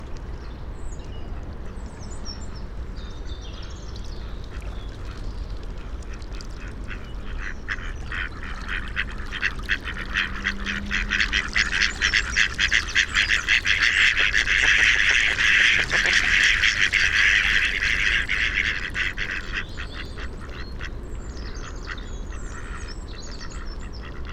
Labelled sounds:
Mallard (Anas platyrhynchos)
- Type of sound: call
- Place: Ireland (near Cobh), Cork, County Cork, Ireland
- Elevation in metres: 30
- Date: 2021-02-21 9:00